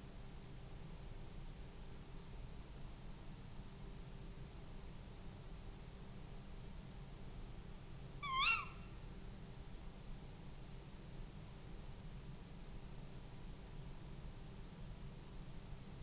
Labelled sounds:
Tawny Owl (Strix aluco)